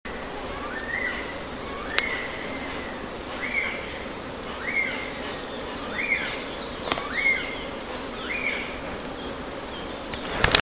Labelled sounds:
Grey-lined Hawk (Buteo nitidus)
- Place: Bosque Ripario Rio Bodoquero - Vd San Jorge; Morelia, Caquetá, Colombia
- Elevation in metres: 240
- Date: 2021-09-23 11:00
- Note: Vocalizando a altura del subdosel en bosque ripario de vegetación secundaria